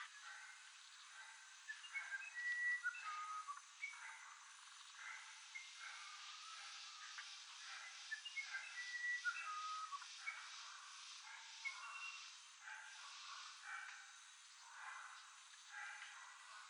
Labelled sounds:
Musician Wren (Cyphorhinus arada)
- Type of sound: song
- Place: Tuichi-Hondo, 30 km se of Chalalan; Madidi NP, La Paz, Bolivia
- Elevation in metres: 280
- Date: 2017-01-10 18:30